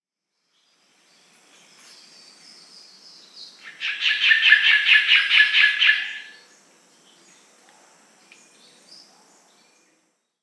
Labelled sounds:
Eastern Whipbird (Psophodes olivaceus)
- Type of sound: call
- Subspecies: lateralis
- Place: Tully Falls National Park, Queensland, Australia
- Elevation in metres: 850
- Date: 2017-01-23 07:30